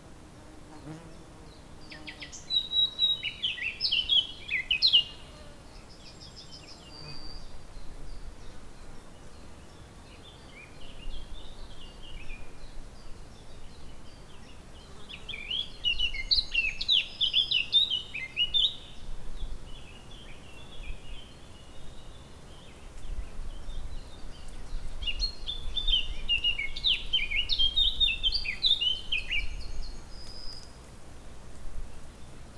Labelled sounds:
Eurasian Blackcap (Sylvia atricapilla)
- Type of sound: song